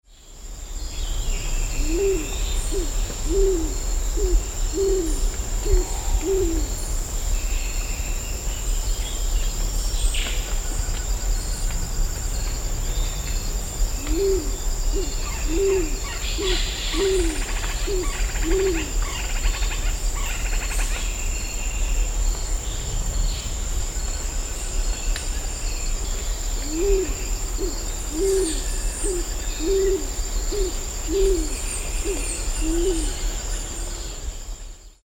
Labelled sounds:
Scaled Pigeon (Patagioenas speciosa)
- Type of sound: song
- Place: Esmeraldas: Playa de Oro, village and vicinity, Río Santiago, Ecuador
- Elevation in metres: 60
- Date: 1997-11-21